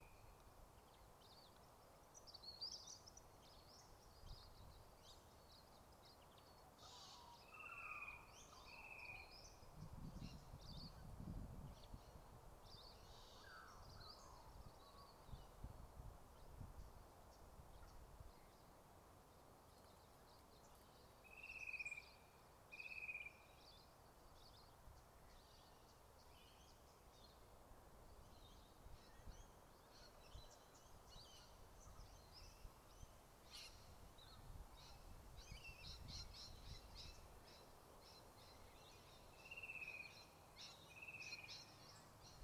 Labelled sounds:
Fan-tailed Cuckoo (Cacomantis flabelliformis)
- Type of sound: song
- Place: Bold Park, Cambridge, Western Australia, Australia
- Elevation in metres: 70
- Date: 2021-06-04 10:00
- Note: High-pass filter run in Audacity to remove some background noise. One bird (unseen, but other individuals of same species seen later) calling from nearby. Multiple recordings made of this individual. See XC654082